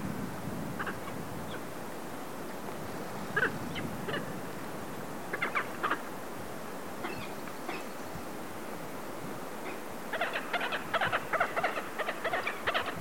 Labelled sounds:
Peregrine Falcon (Falco peregrinus)